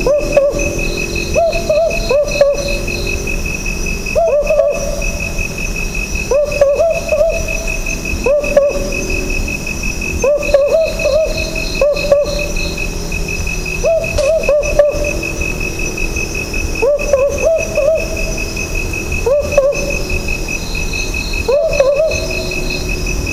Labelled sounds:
Timor Boobook (Ninox fusca)
- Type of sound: song